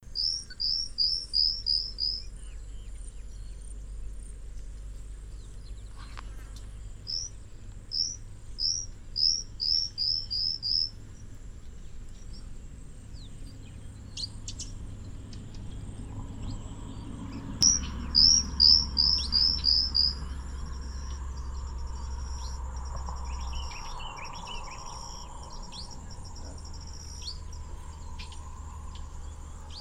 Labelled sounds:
Highland Rush Warbler (Bradypterus centralis)
- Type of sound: song
- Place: Rwampara (near Mbarara), Mbarara, Western Region, Uganda
- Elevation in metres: 1400
- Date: 2020-03-02 13:00